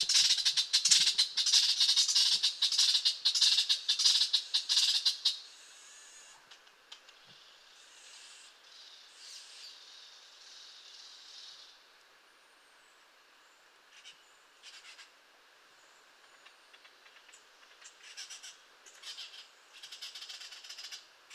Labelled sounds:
Grey-barred Wren (Campylorhynchus megalopterus)
- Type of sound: call
- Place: Oax, Mex, arroyo Guacamayas, Mexico
- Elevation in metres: 2700
- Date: 2021-06-22 08:30